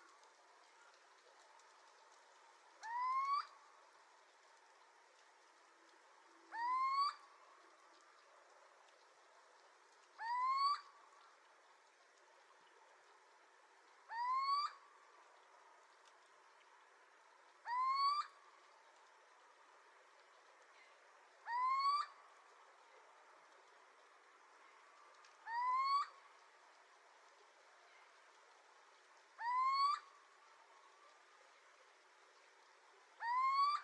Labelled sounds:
Little Owl (Athene noctua)